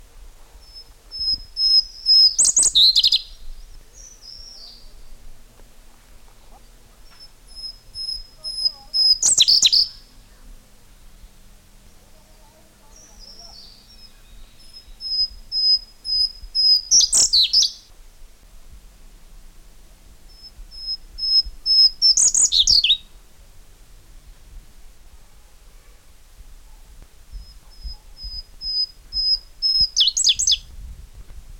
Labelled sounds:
Indian Blue Robin (Larvivora brunnea)
- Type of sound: song
- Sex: male
- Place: Darjeeling, Darjeeling, West Bengal, India
- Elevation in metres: 2200
- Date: 1989-05-13 09:15
- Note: One male close to ground. Edge of conifer forest, with undergrowth with bushes and ferns